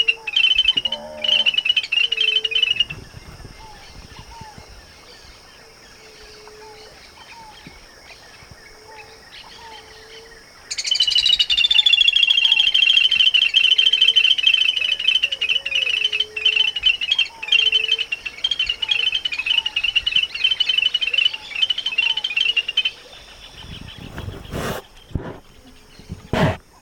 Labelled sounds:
Rufous-sided Crake (Laterallus melanophaius)
- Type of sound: song